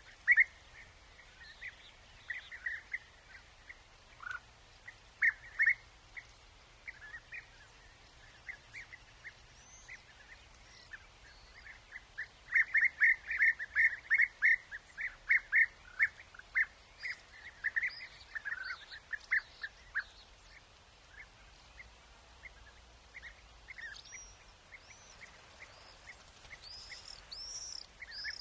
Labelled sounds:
European Bee-eater (Merops apiaster)